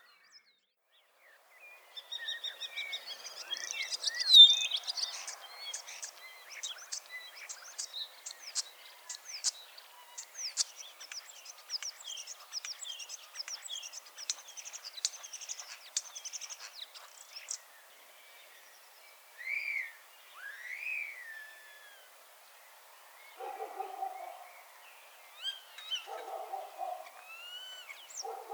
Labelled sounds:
Common Starling (Sturnus vulgaris)
- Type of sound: song